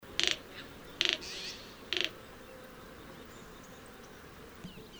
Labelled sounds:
Greater Roadrunner (Geococcyx californianus)
- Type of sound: bill rattle
- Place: Silver Creek, Cave Creek Canyon, Cochise County, Arizona, United States
- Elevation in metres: 1500
- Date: 2013-09-06 08:20